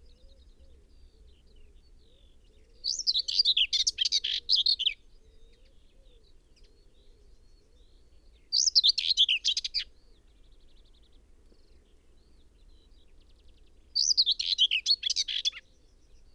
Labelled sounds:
Common Whitethroat (Curruca communis)
- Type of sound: song